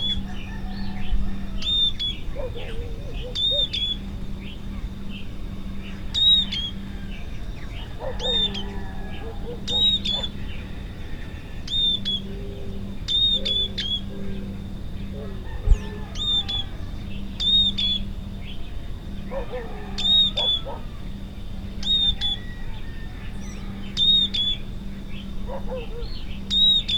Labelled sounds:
Southern Beardless Tyrannulet (Camptostoma obsoletum)
- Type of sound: song